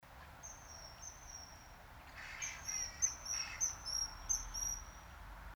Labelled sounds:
Common Kingfisher (Alcedo atthis)
- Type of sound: call, flight call
- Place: Córdoba, Córdoba, Andalucía, Spain
- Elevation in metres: 90
- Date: 2018-01-01